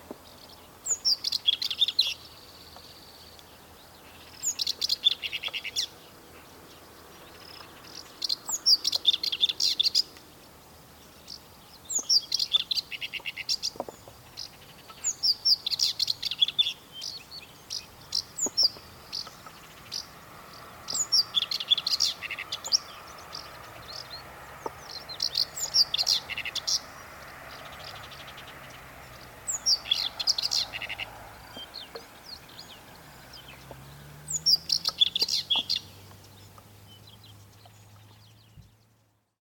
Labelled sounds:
Common Whitethroat (Curruca communis)